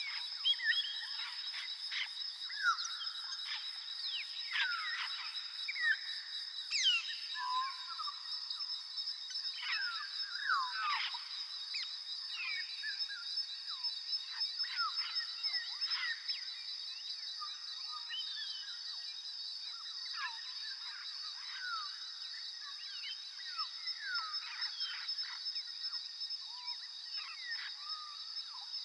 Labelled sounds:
Grey Parrot (Psittacus erithacus)
- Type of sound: call
- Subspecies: erithacus
- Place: Ngogo Research Camp, Kibale National Park, Kabarole, Western Region, Uganda
- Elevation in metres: 1400
- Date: 2013-03-03 18:00
- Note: Flock of 11 birds flying over the forest